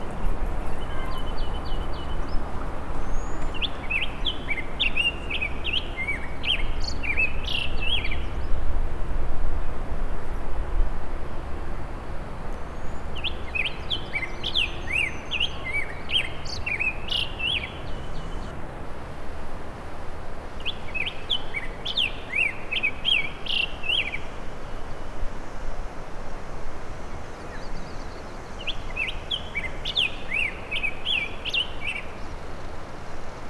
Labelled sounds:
Black-headed Grosbeak (Pheucticus melanocephalus)
- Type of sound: song
- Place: Missoula, Missoula County, Montana, United States
- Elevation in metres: 950
- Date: 2018-05-25 12:38